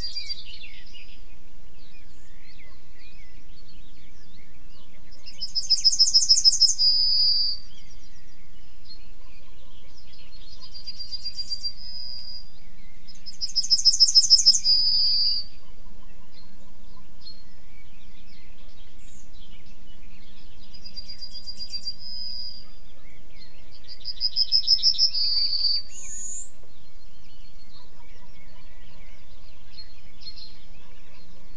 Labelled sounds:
Yellowhammer (Emberiza citrinella)
- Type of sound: song